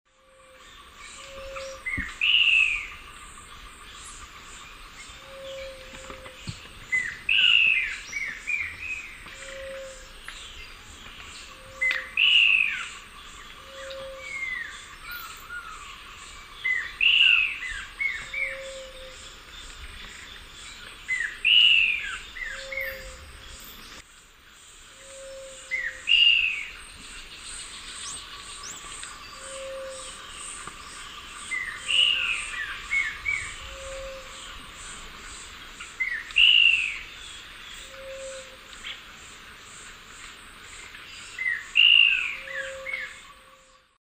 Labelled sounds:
Riparian Antbird (Cercomacroides fuscicauda)
- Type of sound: duet
- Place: Sucumbíos: 'Sacha Lodge', n bank Río Napo, Ecuador
- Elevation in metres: 220